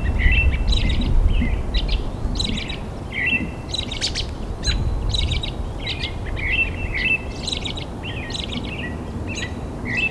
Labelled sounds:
American Robin (Turdus migratorius)
- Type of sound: song